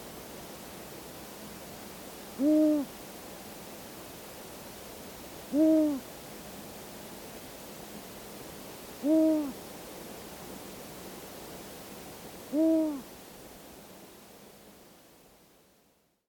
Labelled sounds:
Long-eared Owl (Asio otus)
- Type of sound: song